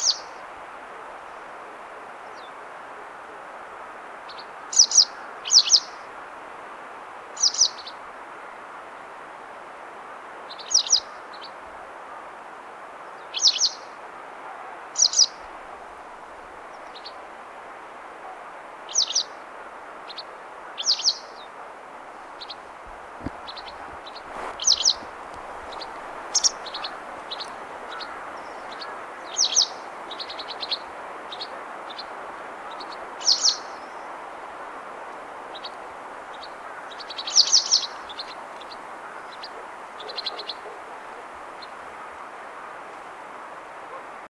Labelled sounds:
White Wagtail (Motacilla alba)